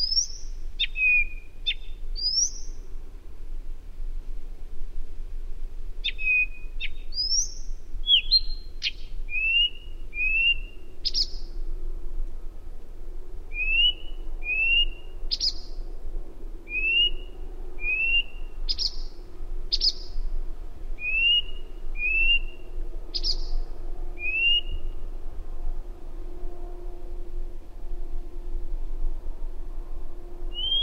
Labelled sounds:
Blyth's Reed Warbler (Acrocephalus dumetorum)
- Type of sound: song